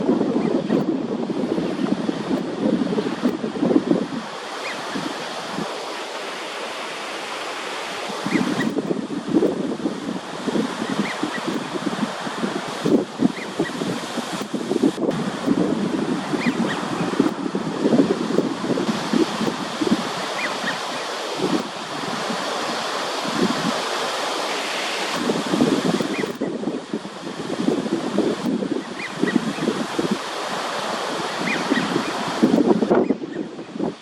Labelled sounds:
American Wigeon (Mareca americana)
- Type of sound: call
- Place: Abitibi-Ouest (near Rapide-Danseur), Abitibi-Témiscamingue, Québec, Canada
- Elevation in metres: 280
- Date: 2023-06-06 13:00